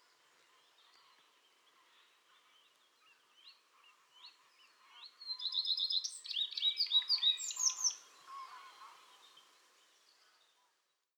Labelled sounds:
Common Redstart (Phoenicurus phoenicurus)